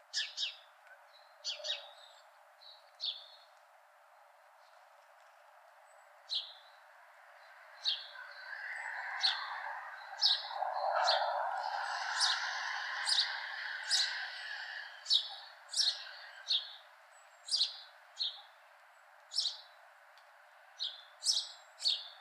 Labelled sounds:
Eurasian Tree Sparrow (Passer montanus)